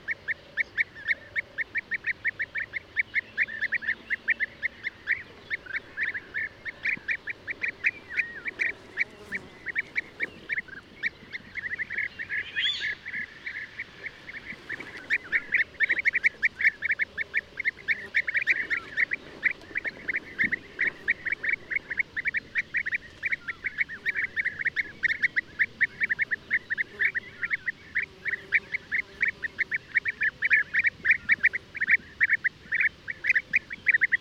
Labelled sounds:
European Bee-eater (Merops apiaster)
- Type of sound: song